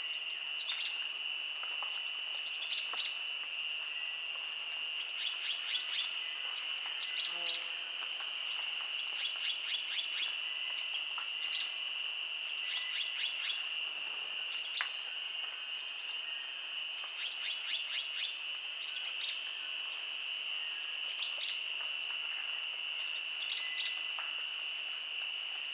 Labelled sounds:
Black-naped Monarch (Hypothymis azurea)
- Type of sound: song